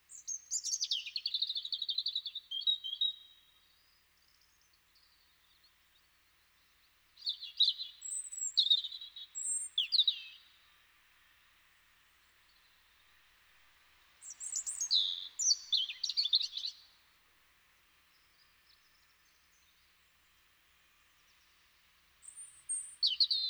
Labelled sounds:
European Robin (Erithacus rubecula)